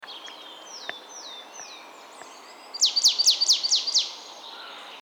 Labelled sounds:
Marsh Tit (Poecile palustris)
- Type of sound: song
- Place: Dwingelderveld, Drenthe, Netherlands
- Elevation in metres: 5
- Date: 2009-03-27